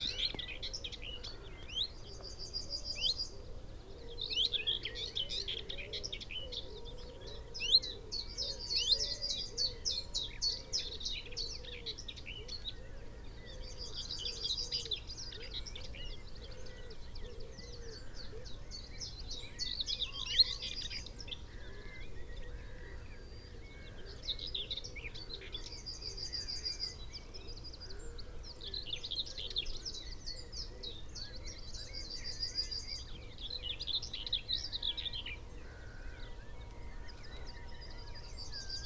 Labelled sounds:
Common Chiffchaff (Phylloscopus collybita)
- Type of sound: call, song
- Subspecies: collybita
- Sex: female, male
- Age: adult
- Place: Ryedale District (near Helperthorpe), North Yorkshire, England, United Kingdom
- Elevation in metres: 80
- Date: 2022-06-04 05:24
- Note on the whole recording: Chiffchaff call ... xlr SASS on tripod to Zoom H5 ... unedited ... background noise ... female visiting nest with food ... male singing from tree opposite nest site